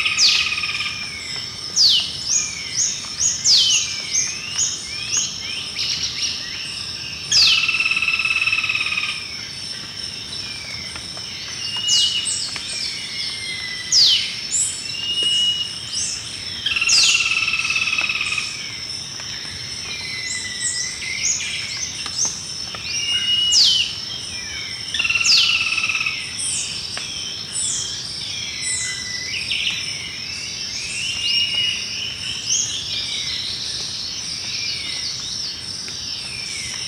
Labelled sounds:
Olive-backed Foliage-gleaner (Automolus infuscatus)
- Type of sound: song